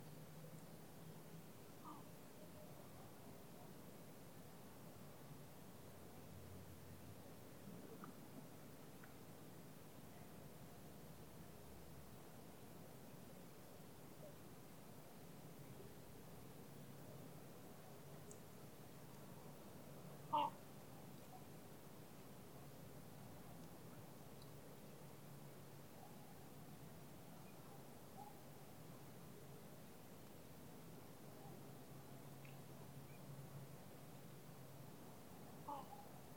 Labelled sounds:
Eurasian Bittern (Botaurus stellaris)
- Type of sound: nocturnal flight call
- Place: Gmina Maszewo (near Rożnowo Nowogardzkie), Powiat goleniowski, Zachodniopomorskie, Poland
- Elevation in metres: 50
- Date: 2021-02-25 19:24
- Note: migrating east